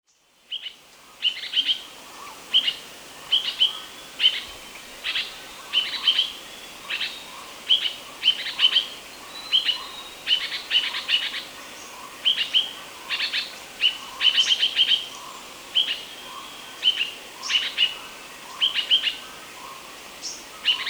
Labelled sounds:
Ashy Bulbul (Hemixos flavala)
- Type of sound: call
- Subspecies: remotus
- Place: Mount Lang Bian, Vietnam
- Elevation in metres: 2000